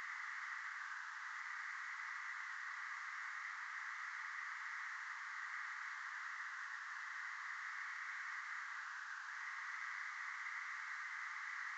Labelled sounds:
European Nightjar (Caprimulgus europaeus)
- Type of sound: song